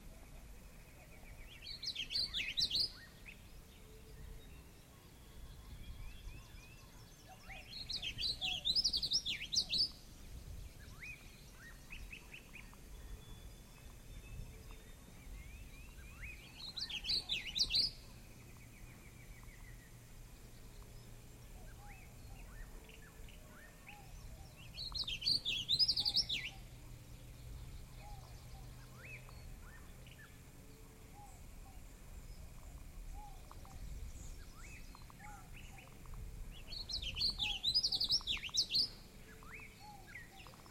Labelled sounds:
Warbling Vireo (Vireo gilvus)
- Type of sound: song
- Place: KM 3.4 on Provincia Road, near El Tuito, Jalisco, Mexico
- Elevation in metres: 916
- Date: 2010-05-20 8:53
- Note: second of two sequences from same individual